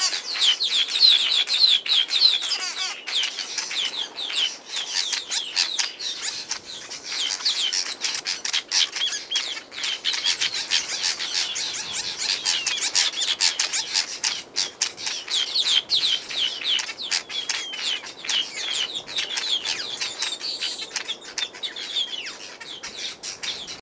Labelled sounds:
Cape Weaver (Ploceus capensis)
- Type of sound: song